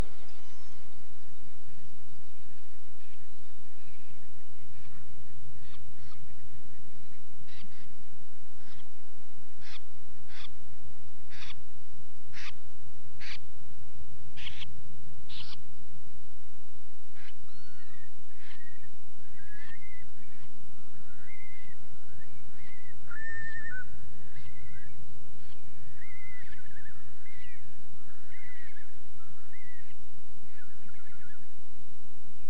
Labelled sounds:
Common Snipe (Gallinago gallinago)
- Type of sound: nocturnal flight call
- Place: Carne, Wexford, County Wexford, Ireland
- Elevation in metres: 0
- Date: 2022-10-17 00:00